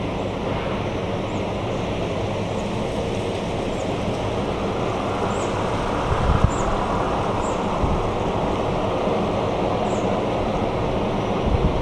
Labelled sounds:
Hawfinch (Coccothraustes coccothraustes)
- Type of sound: nocturnal flight call
- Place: Grabels, Hérault, Occitanie, France
- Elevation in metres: 100
- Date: 2021-10-15 01:30